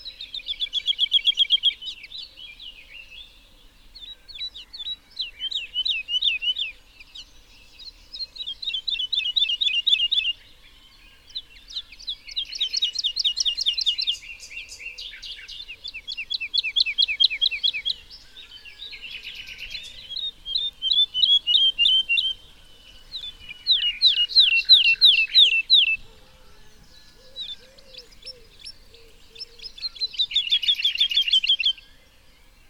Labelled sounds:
Woodlark (Lullula arborea)
- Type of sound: song